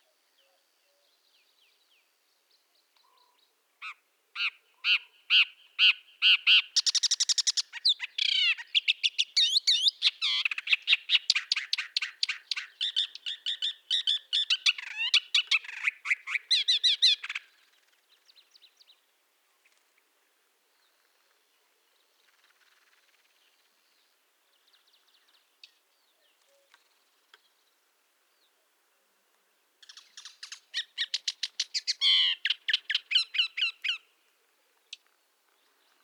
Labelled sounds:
Thick-billed Warbler (Arundinax aedon)
- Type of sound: song